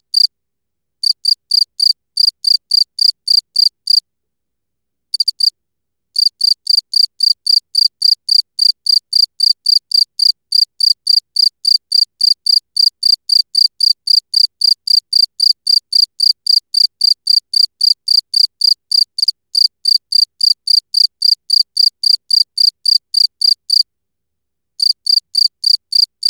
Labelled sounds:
Field Cricket (Gryllus campestris)
- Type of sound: calling song